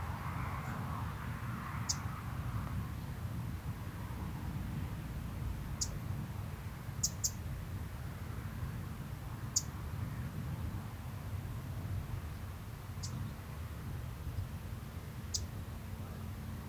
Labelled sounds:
Spotted Flycatcher (Muscicapa striata)
- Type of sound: alarm call
- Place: Olhos de Água, Albufeira, Faro, Portugal
- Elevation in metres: 10
- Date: 2020-09-30 17:30